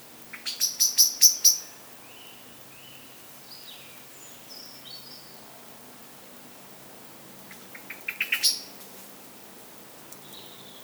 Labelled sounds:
Common Blackbird (Turdus merula)
- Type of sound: alarm call
- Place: Ville-d'Avray, Hauts-de-Seine, Île-de-France, France
- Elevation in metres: 130
- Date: 2020-04-27 06:00